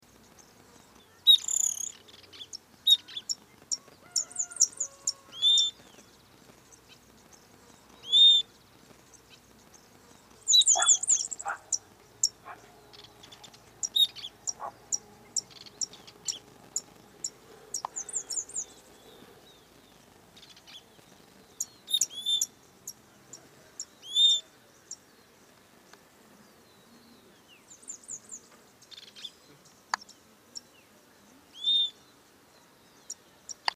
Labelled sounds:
Southern Beardless Tyrannulet (Camptostoma obsoletum)
- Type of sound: song
- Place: Quito, Calderón, Pichincha, Ecuador
- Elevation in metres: 2500
- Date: 2020-04-19 07:30